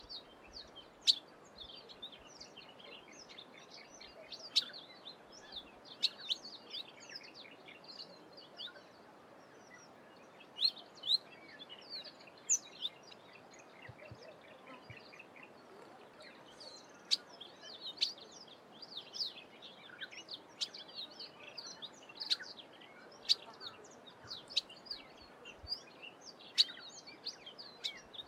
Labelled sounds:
Red-billed Firefinch (Lagonosticta senegala)
- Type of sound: call
- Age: adult
- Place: Makana Local Municipality, Western District, Eastern Cape, South Africa
- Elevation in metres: 440
- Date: 2020-10-08 12:00
- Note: Bird seen through thick leaves sitting and making contact calls in a small tree on the edge of a large farm dam on a hot day in spring